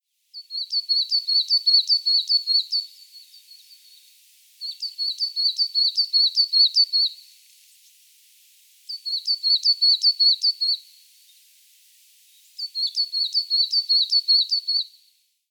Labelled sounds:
Coal Tit (Periparus ater)
- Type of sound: song
- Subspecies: rufipectus
- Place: Ili-Alatau NP, Karasay District, Almaty Province, Kazakhstan
- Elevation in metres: 2365
- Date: 2017-05-17 10:00
- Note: met geruis van beek op achtergrond